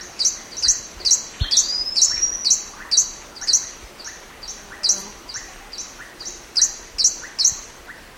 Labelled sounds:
Olive Manakin (Xenopipo uniformis)
- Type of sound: song
- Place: La Escalera, Bolívar, Venezuela
- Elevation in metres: 1400
- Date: 2015-02-12 09:30